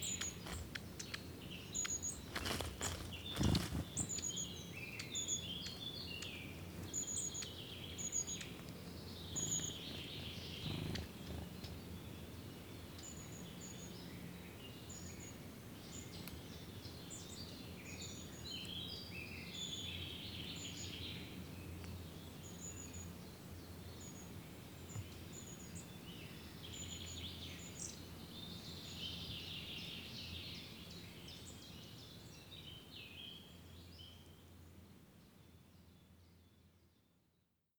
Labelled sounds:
Long-tailed Tit (Aegithalos caudatus)